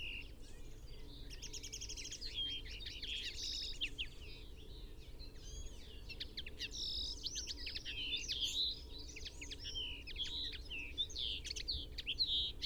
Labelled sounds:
Common Linnet (Linaria cannabina)